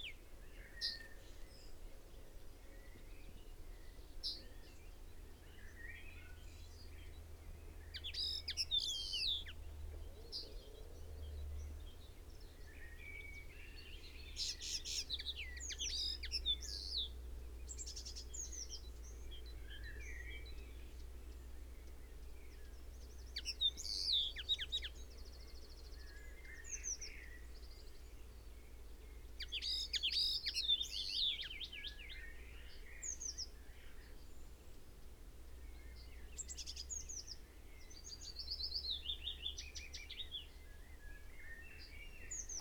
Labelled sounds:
Common Linnet (Linaria cannabina)
- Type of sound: song